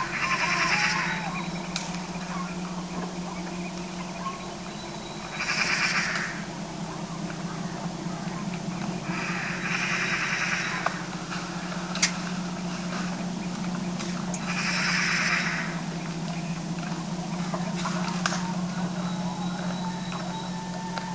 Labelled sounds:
Eurasian Magpie (Pica pica)